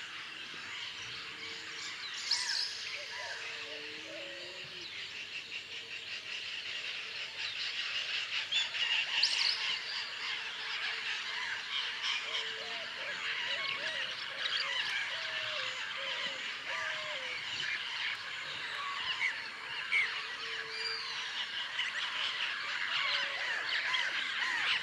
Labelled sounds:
White-fronted Amazon (Amazona albifrons)
- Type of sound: call